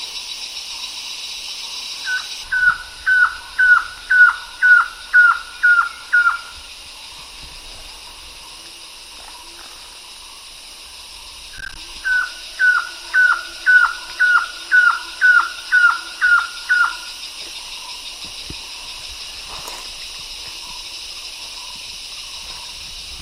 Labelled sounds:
Red-headed Trogon (Harpactes erythrocephalus)
- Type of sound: song
- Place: Fraser's Hill, Pahang, Malaysia
- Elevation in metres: 1200
- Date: 2014-07-27 11:00